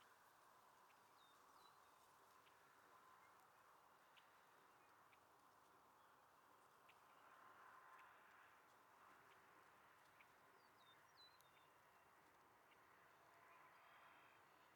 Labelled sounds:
Western Meadowlark (Sturnella neglecta)
- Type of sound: song